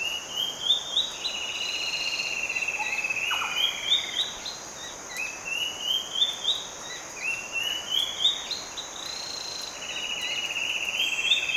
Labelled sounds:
Grey-throated Leaftosser (Sclerurus albigularis)
- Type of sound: song